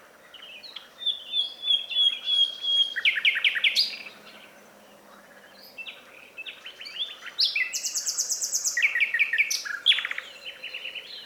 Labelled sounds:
Common Nightingale (Luscinia megarhynchos)
- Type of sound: song